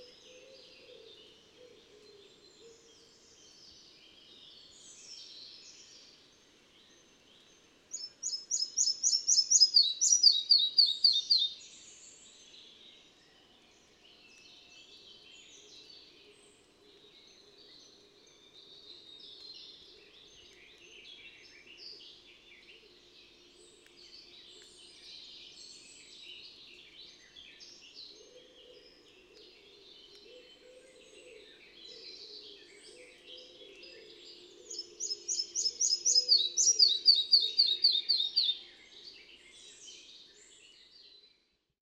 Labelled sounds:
Red-breasted Flycatcher (Ficedula parva)
- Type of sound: song